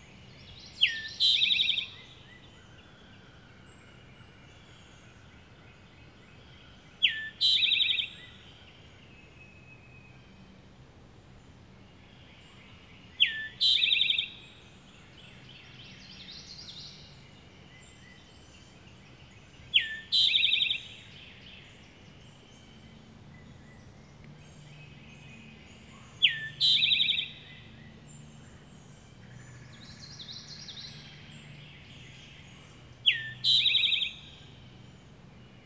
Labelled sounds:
Eastern Towhee (Pipilo erythrophthalmus)
- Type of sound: song